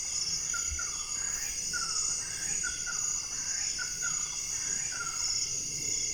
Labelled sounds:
Ahanta Spurfowl (Pternistis ahantensis)
- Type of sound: song
- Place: Kakum NP, Ghana
- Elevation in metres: 140
- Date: 2001-01-15 21:00
- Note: No modification. No exact coordinates, within a kilometre of the entrance of Kakum NP. We managed to stay inside the park for the night and I recorded this call in the evening, within the forest. Identification thanks to Mr. Jacques Girard and Mr. Peter Boesman